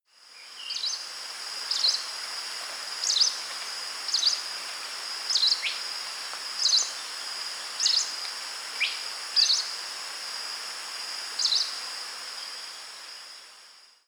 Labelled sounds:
Two-barred Warbler (Phylloscopus plumbeitarsus)
- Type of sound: call
- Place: Telecom Road, Wang Mai village, Chumphon, Thailand
- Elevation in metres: 380
- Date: 2018-10-20 09:26
- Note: Identity of this species and not Greenish Warbler based on location south of Kra